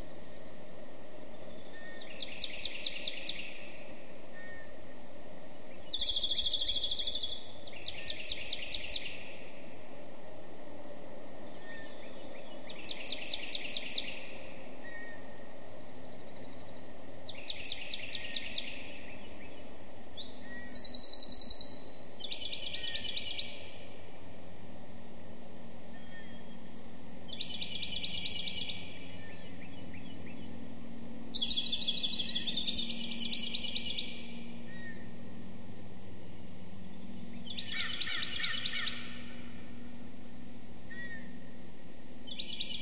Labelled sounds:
Bachman's Sparrow (Peucaea aestivalis)
- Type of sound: song